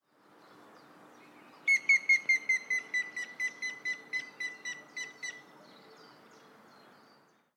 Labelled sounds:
Grey-headed Woodpecker (Picus canus)
- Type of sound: song
- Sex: male
- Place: Kudowa-Zdrój, kłodzki, Województwo dolnośląskie, Poland
- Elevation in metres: 360
- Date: 2023-03-30 11:50